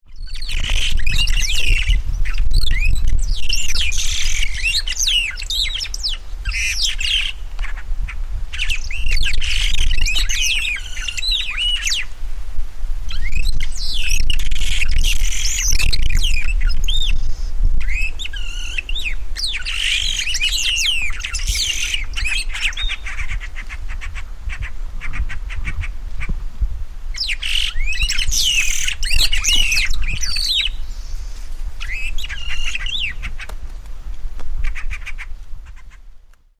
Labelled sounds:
Yellow-rumped Marshbird (Pseudoleistes guirahuro)
- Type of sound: song
- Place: Itatiba, SP, Brazil
- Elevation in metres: 750
- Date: 2005-04-15 09:00